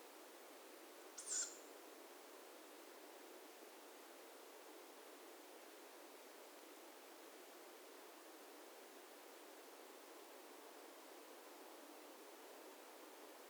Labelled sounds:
Tawny Owl (Strix aluco)
- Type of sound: begging call